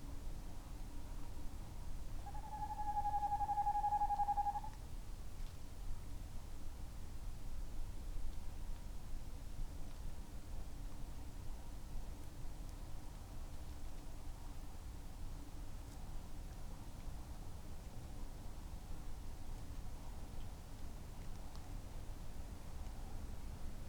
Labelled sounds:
Tawny Owl (Strix aluco)